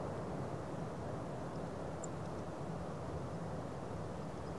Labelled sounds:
Song Thrush (Turdus philomelos)
- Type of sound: nocturnal flight call
- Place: Derrynafinnia, County Cork, Ireland
- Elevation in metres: 0
- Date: 2022-10-10 04:30